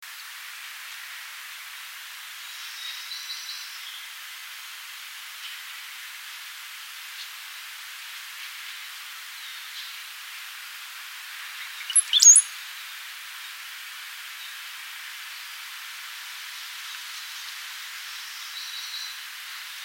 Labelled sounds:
Brown-headed Cowbird (Molothrus ater)
- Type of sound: song
- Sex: male
- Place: 2310 North Wygant Street, North Portland, Multnomah County, Oregon, United States
- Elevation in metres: 60
- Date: 2019-06-05 18:53